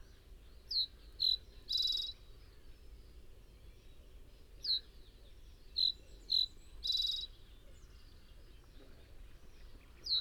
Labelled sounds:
Mute Swan (Cygnus olor)